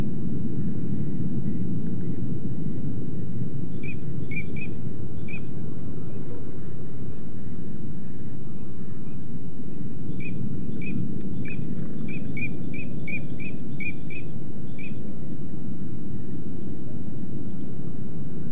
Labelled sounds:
Eurasian Teal (Anas crecca)
- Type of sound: nocturnal flight call
- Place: Tacumshane, Wexford, County Wexford, Ireland
- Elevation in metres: 0
- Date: 2022-03-03 6:10